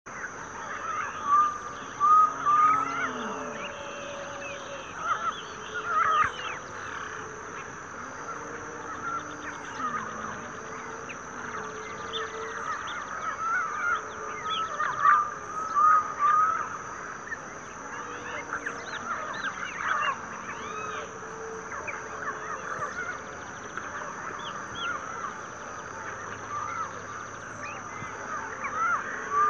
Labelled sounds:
Undulated Tinamou (Crypturellus undulatus)
- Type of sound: call
- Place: Santa Vitória, MG, Brazil
- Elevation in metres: 500
- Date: 2009-12-29 07:25